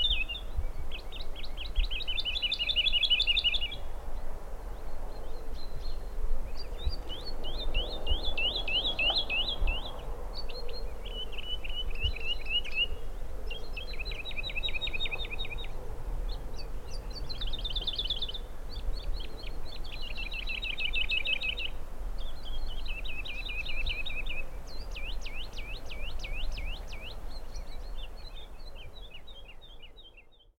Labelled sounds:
Woodlark (Lullula arborea)
- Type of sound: song